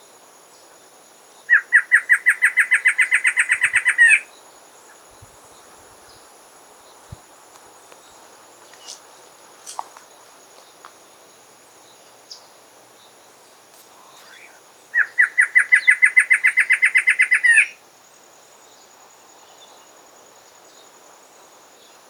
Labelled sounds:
Black-hooded Antshrike (Thamnophilus bridgesi)
- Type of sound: song
- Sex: male
- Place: Naranjito, Provincia de Puntarenas, Costa Rica
- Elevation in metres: 260
- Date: 2018-12-20 17:40
- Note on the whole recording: Natural vocalizations Recorded using Nokia Lumia 650 with Audio Recorder HiFi app; edited with Audacity: high-pass filter, noise reduction, and volume amplification